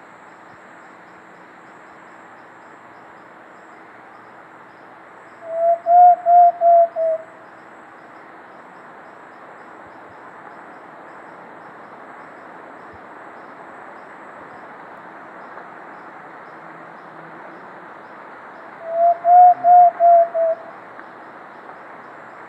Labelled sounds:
Thrush-like Antpitta (Myrmothera campanisona)